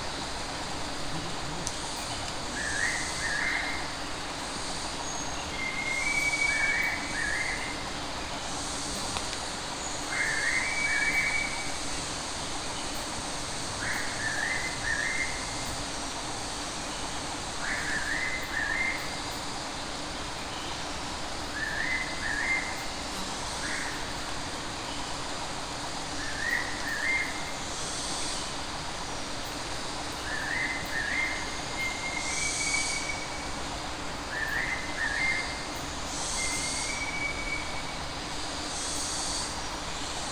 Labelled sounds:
Fairy Pitta (Pitta nympha)
- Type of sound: song